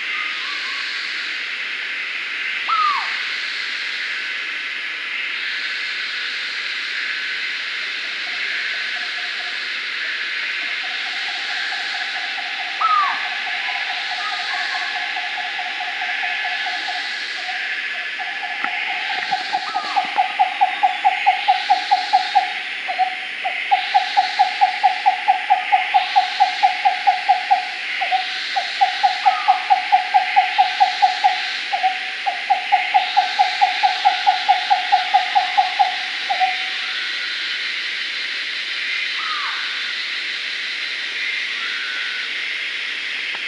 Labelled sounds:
Bornean Banded Pitta (Hydrornis schwaneri)
- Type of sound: song